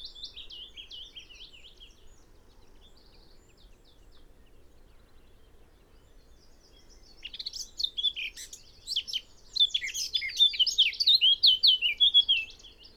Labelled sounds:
Eurasian Blackcap (Sylvia atricapilla)
- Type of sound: song